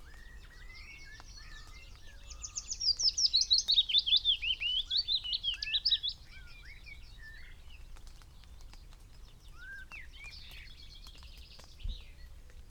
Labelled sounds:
Willow Warbler (Phylloscopus trochilus)
- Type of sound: song